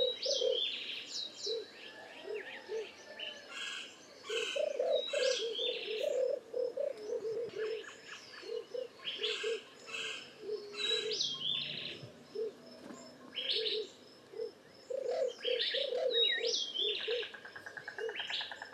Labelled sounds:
Russet-crowned Motmot (Momotus mexicanus)